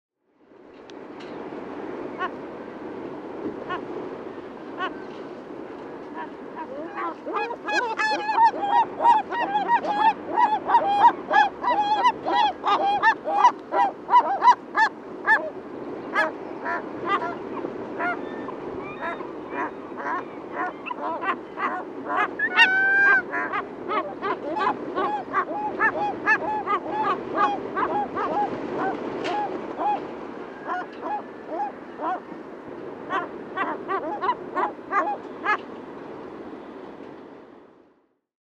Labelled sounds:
Slaty-backed Gull (Larus schistisagus)
- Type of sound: call
- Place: Kiritappu area, Hokkaido, Japan
- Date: 2015-06-02 15:00